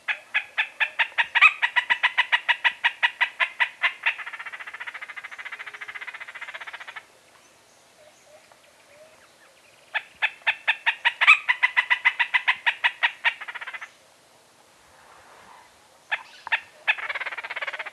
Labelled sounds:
Henna-capped Foliage-gleaner (Clibanornis rectirostris)